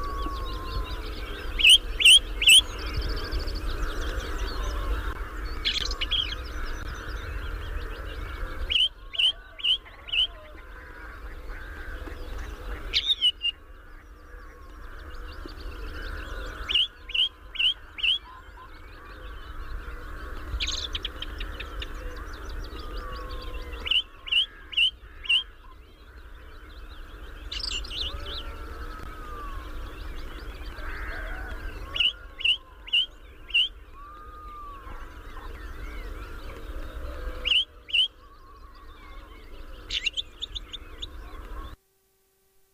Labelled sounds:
Ring Ouzel (Turdus torquatus)
- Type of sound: song